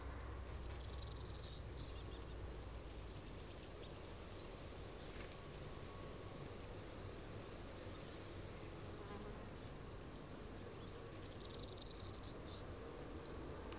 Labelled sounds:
Yellowhammer (Emberiza citrinella)
- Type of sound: song
- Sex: male
- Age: adult
- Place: Ballycotton, Cork, County Cork, Ireland
- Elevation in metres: 0
- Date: 2020-06-18 10:30